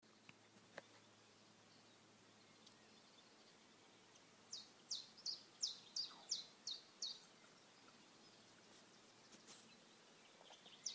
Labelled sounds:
Common Chiffchaff (Phylloscopus collybita)
- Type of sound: song
- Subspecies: unclear
- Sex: male
- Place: Snaim Stram Upper Hermon, Israel
- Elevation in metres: 1300
- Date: 2013-04-29 18:30
- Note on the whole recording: This recording is of a Chiffchaf, one of 12 very territorial birds seen in Snaim stream in the Uppr Hermon mountain (near Man pool) these out of range birds are very territorial found on 29.4.13 by Noam Weiss and Yoav Perlman and were supposed to be Phylloscopus sindianus (Sp. that breeds in Turkey) it is now quite cleer that thise are not Mountain Chiffchafs but still Sub Sp. is not clear